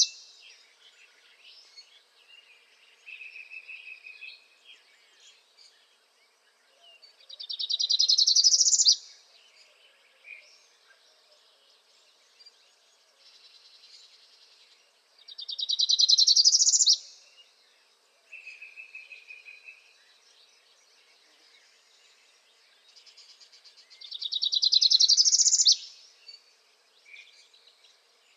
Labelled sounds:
Tropical Parula (Setophaga pitiayumi)
- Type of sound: song